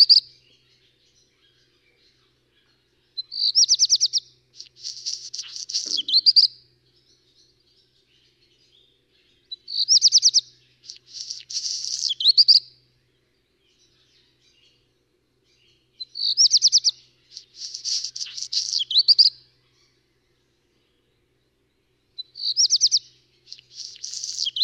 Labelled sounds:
Black Redstart (Phoenicurus ochruros)
- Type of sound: song